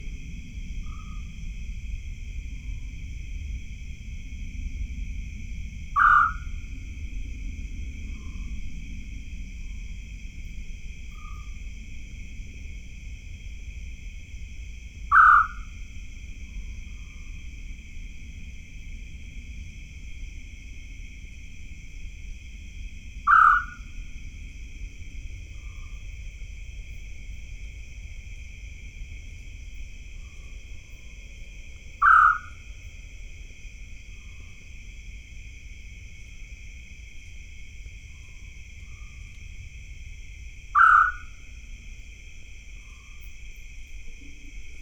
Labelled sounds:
Arabian Scops Owl (Otus pamelae)
- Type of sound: song
- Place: Dhofar Governorate, Oman
- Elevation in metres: 220
- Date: 2018-11-18 22:44